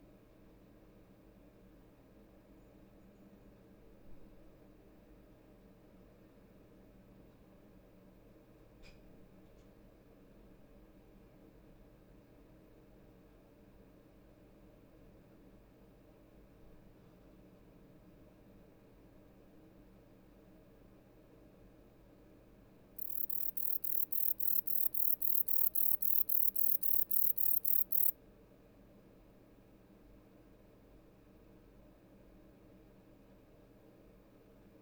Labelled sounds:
Bicolorana bicolor
- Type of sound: calling song